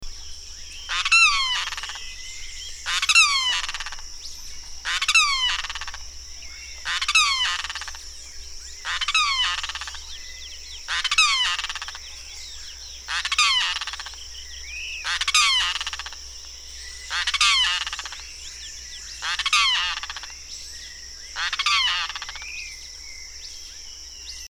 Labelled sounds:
Limpkin (Aramus guarauna)
- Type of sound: call
- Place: El Cortijo del Lago, Santa Cruz de Yojoa, Departamento de Cortés, Honduras
- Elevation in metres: 650
- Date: 2019-07-07 05:37